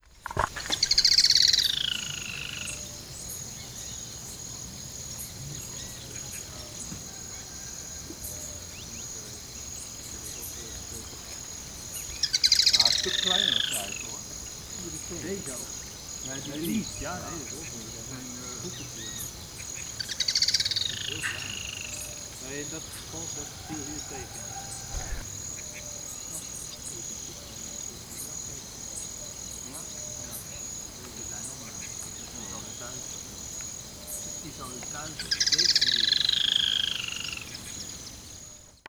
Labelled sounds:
Yellow-chinned Spinetail (Certhiaxis cinnamomeus)
- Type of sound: song
- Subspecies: cinnamomeus
- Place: fields S of Peperpot plantation, Meerzorg, Commewijne, Suriname
- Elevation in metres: 10
- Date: 2023-02-18 18:30